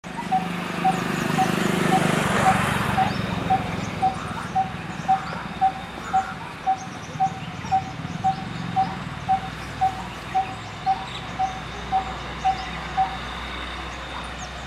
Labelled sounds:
Coppersmith Barbet (Psilopogon haemacephalus)
- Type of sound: call
- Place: Deolali, Nashik, Maharashtra, India
- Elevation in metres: 550
- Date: 2018-11-24 09:00